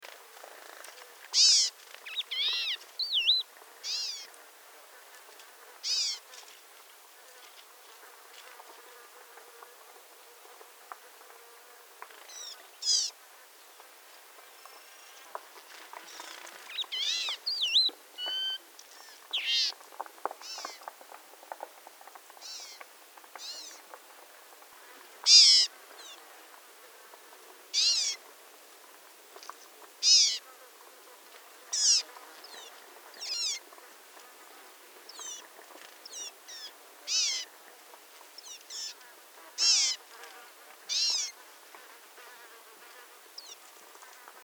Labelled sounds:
Tropical Gnatcatcher (Polioptila plumbea)
- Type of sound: song? and calls
- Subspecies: maior
- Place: above Balsas, Cajamarca, Peru
- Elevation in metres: 1100
- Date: 2010-01-14 11:30
- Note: quiet and complex calls or song from a male bird, and calls from a male and female. The quiet crackling noises are from a distant brush fire